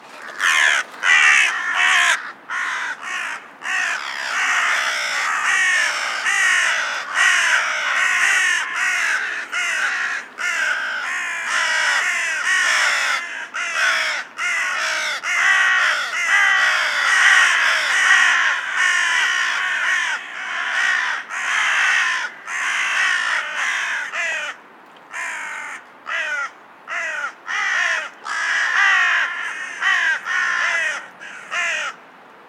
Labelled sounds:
Carrion Crow (Corvus corone)
- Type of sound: alarm call, call
- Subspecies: corone
- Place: Jardin des Plantes, Paris, Paris, Île-de-France, France
- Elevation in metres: 40
- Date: 2019-03-27 19:00
- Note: A ~30-bird-strong roost scolding a cat in a public park. Distance: <3m Equipment: Sennheiser ME66/K6, Rycote Windjammer, Tascam DR-05